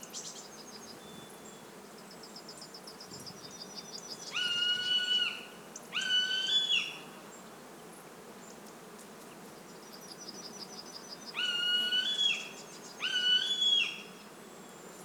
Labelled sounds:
Common Buzzard (Buteo buteo)
- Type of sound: begging call